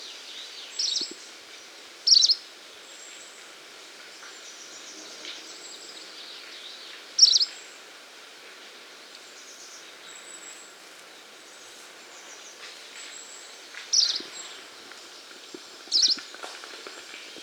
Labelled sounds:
Two-barred Warbler (Phylloscopus plumbeitarsus)
- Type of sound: call
- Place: Road to Teplie Ozera, Irkutsk Oblast, Russian Federation
- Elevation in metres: 480
- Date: 2019-06-20 05:00